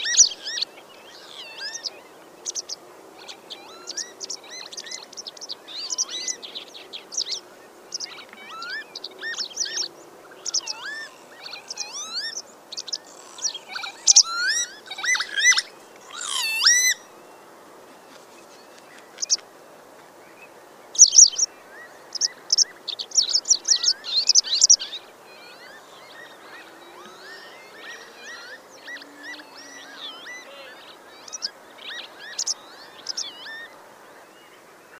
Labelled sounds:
White Wagtail (Motacilla alba)
- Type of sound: song